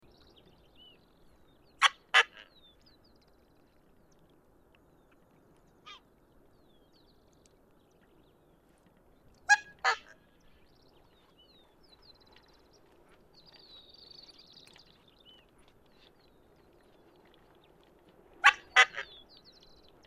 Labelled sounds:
Coscoroba Swan (Coscoroba coscoroba)
- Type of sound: call
- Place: Laguna Verde, Porvenir, XII Region, Chile
- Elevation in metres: 40
- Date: 2011-10-26 07:10
- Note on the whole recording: calls from one a pair as it was swimming away from me and the other of the pair